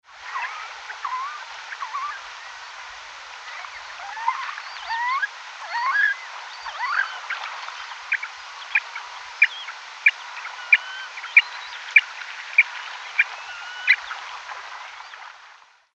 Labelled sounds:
Silvery Grebe (Podiceps occipitalis)
- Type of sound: song
- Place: PN Lauca-Lago Chungara, I Region, Chile
- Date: 2004-11-15